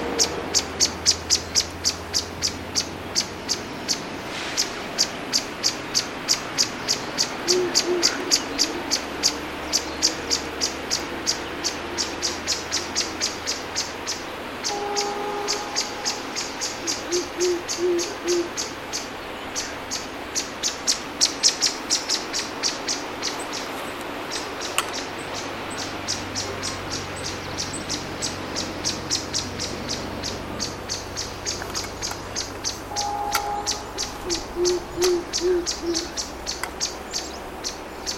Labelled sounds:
Chestnut Thrush (Turdus rubrocanus)
- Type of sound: call